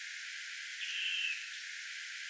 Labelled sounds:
Water Rail (Rallus aquaticus)
- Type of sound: flight call
- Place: tuin Guus, Laplacestraat Amsterdam, Netherlands
- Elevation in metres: 0
- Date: 2019-06-29 00:37
- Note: Recorded in an urban garden in Amsterdam-Watergraafsmeer (east part of the city), surrounded by houses of 10 meters high. The garden itself is at 5 meter below sea level